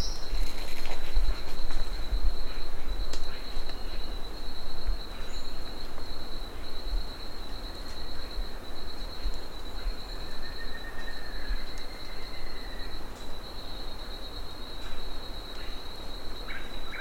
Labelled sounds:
Chestnut-backed Antshrike (Thamnophilus palliatus)
- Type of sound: song